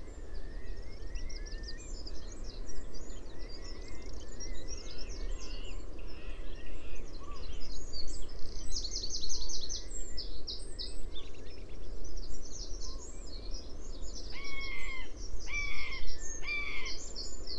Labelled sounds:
Common Buzzard (Buteo buteo)
- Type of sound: call